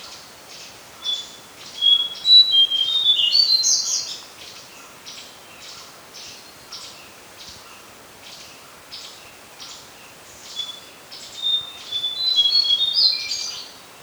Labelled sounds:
Lesser Shortwing (Brachypteryx leucophris)
- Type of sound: song
- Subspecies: wrayi
- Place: Cameron Highlands (near Tanah Rata), Pahang, Malaysia
- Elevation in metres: 1600
- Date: 1983-01-18 10:45